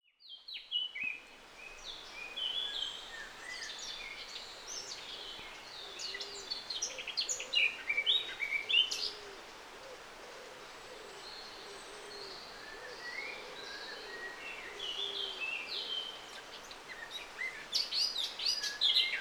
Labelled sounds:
Eurasian Blackcap (Sylvia atricapilla)
- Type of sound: song
- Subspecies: atlantis
- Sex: male
- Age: adult
- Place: Água de Alto (near Agua de Alto), Vila Franca do Campo, Azores, Portugal
- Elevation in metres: 120
- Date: 2023-05-05 16:30
- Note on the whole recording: S.a. atlantis. Endemic subspecies of the Azores